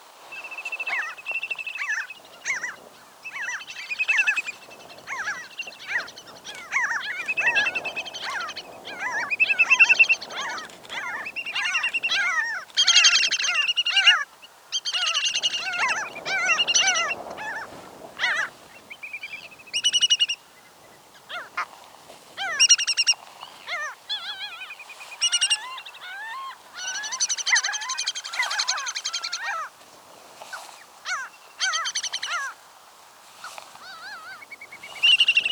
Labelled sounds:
Parasitic Jaeger (Stercorarius parasiticus)
- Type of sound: call, flight call
- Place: Eastern Region, Iceland
- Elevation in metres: 10
- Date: 2018-08-02 20:00